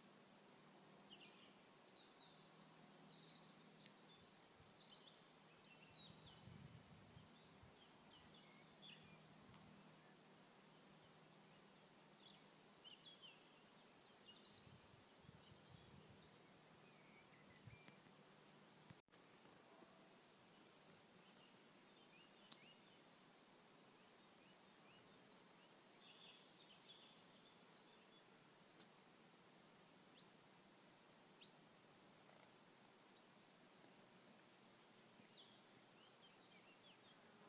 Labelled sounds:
Cirl Bunting (Emberiza cirlus)